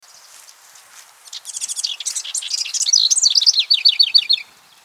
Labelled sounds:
House Wren (Troglodytes aedon)
- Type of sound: song
- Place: Casper, Natrona County, Wyoming, United States
- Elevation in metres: 1600
- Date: 2014-05-10 10:54